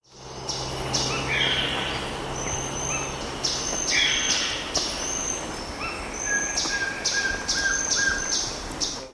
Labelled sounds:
Masked Trogon (Trogon personatus)
- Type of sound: call, song
- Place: La Escalera, Bolívar, Venezuela
- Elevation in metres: 1400
- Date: 2007-06-01 00:00